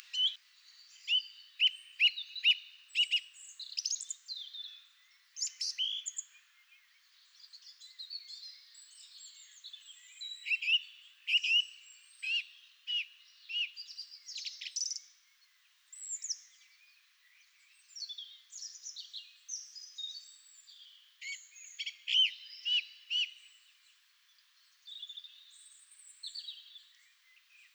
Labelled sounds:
Song Thrush (Turdus philomelos)
- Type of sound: dawn song
- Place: F44 - LA-CHAPELLE-SUR-ERDRE, center, France
- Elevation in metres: 30
- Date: 2023-12-27 07:46
- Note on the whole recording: still dark, may be a cetti warbler in BG